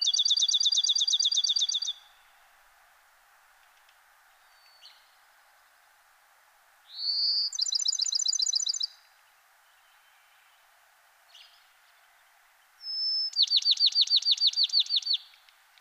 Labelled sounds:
Bachman's Sparrow (Peucaea aestivalis)
- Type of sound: song